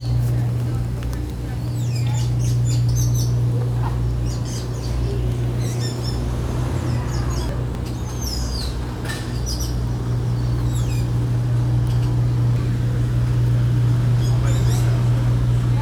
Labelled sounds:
Carib Grackle (Quiscalus lugubris)
- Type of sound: call
- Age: adult
- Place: English Harbour, Saint Paul, Antigua & Departments
- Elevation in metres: 0
- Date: 2023-12-29 11:30